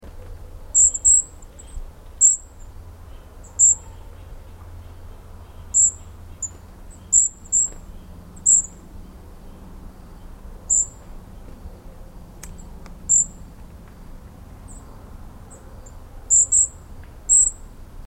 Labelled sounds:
Golden-crowned Kinglet (Regulus satrapa)
- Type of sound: alarm call
- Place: Southwest Harbor, ME, United States
- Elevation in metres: 20
- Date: 2009-09-01